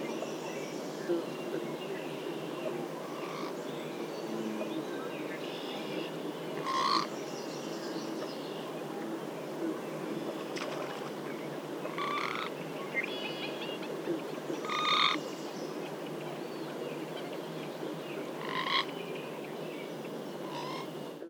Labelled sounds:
Common Gallinule (Gallinula galeata)
- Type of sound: call